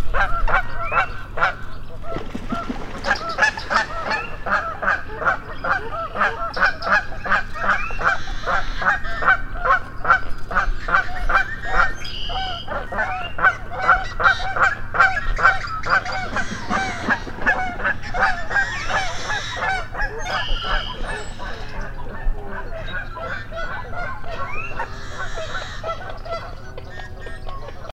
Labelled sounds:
Canada Goose (Branta canadensis)
- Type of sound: call